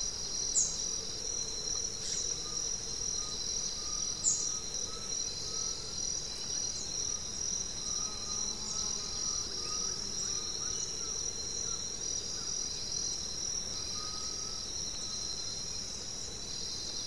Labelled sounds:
Red-legged Honeycreeper (Cyanerpes cyaneus)
- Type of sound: call